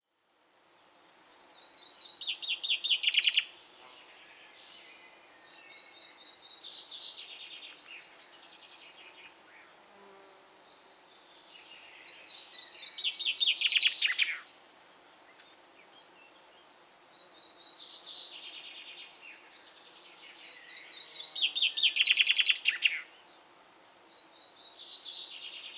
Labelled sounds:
Common Chaffinch (Fringilla coelebs)
- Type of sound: song
- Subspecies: moreletti
- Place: Azores, Portugal
- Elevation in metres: 500
- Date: 2015-07-04 15:00